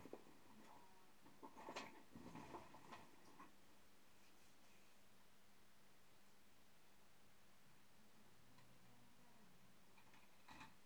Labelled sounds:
Prenj Meadow Bush-cricket (Metrioptera prenjica)
- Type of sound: calling song